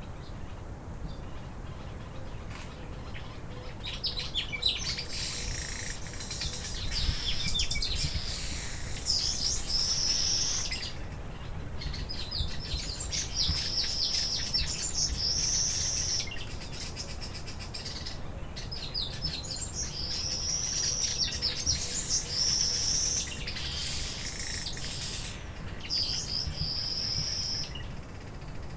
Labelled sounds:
Village Weaver (Ploceus cucullatus)
- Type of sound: song